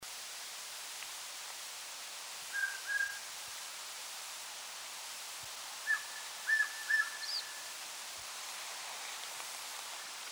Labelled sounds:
Tawny Antpitta (Grallaria quitensis)
- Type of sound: song
- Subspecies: quitensis
- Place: Finca Indostan, sobre Vereda La Cascada, Anzoategui, Tolima, Colombia
- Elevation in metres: 3500
- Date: 1999-08-10 11:12